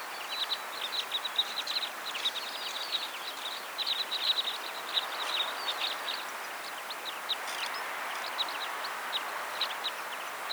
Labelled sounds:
Red Crossbill (Loxia curvirostra)
- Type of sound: flight call